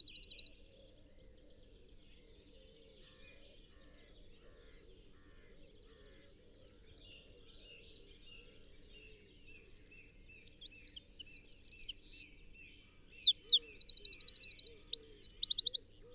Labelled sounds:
Eurasian Wren (Troglodytes troglodytes)
- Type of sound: song